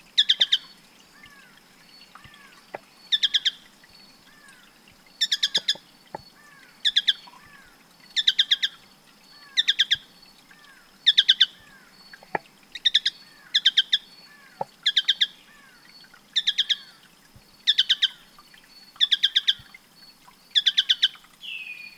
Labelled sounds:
Mouse-colored Tapaculo (Scytalopus speluncae)
- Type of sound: chamado